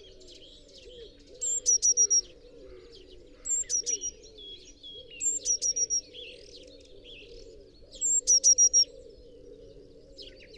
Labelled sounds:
Eurasian Blue Tit (Cyanistes caeruleus)